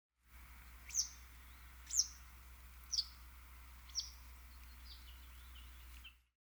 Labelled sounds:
Citrine Wagtail (Motacilla citreola)
- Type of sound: flight call
- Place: The Biebrza National Park, Poland
- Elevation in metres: 110
- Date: 2020-04-26 20:00